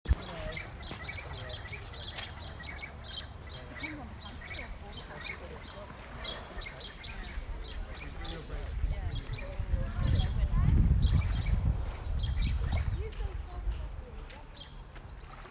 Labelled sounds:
Green Rosella (Platycercus caledonicus)
- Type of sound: people talking
- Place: Freycinet National Park (near Freycinet), Glamorgan-Spring Bay Council, Tasmania, Australia
- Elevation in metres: 10
- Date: 2022-04-13 16:45
- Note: Several birds calling, some in flight, at Richardson's Beach